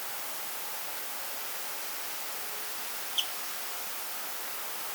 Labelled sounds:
Ortolan Bunting (Emberiza hortulana)
- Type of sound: nocturnal flight call
- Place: Ida Gerhard, Netherlands
- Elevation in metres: 10
- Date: 2022-08-26 04:01